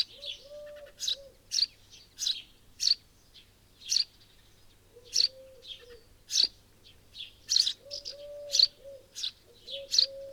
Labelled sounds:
Eurasian Tree Sparrow (Passer montanus)
- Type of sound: call